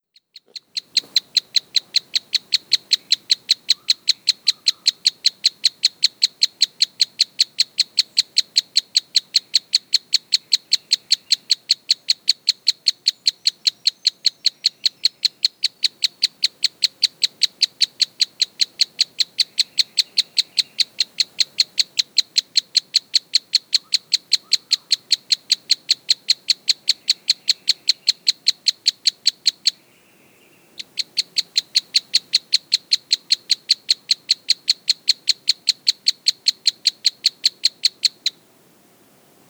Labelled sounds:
Mouse-colored Tapaculo (Scytalopus speluncae)
- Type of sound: call, song
- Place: Estrada da Graciosa, Paraná state, Brazil
- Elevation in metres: 850
- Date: 2021-08-10 16:30